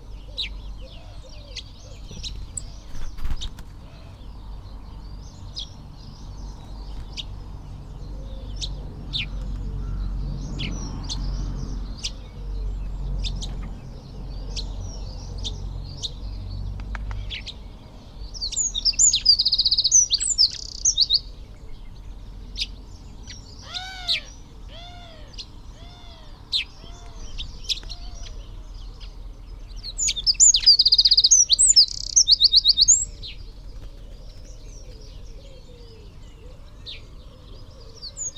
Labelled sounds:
Eurasian Tree Sparrow (Passer montanus)
- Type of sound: call